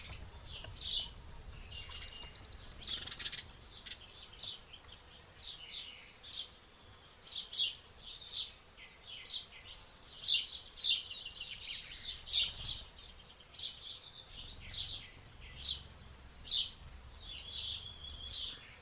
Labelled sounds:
House Sparrow (Passer domesticus)